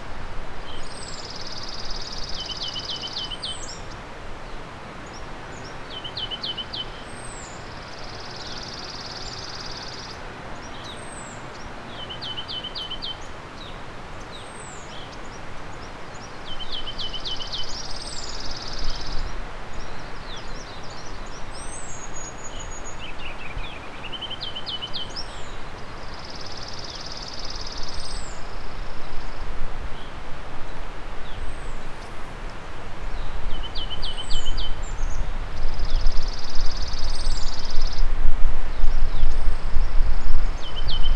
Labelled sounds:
Ruby-crowned Kinglet (Corthylio calendula)
- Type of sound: song